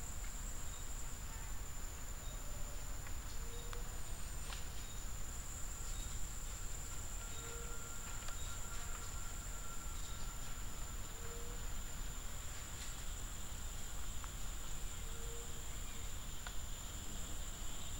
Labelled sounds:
Brazilian Tinamou (Crypturellus strigulosus)
- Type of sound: song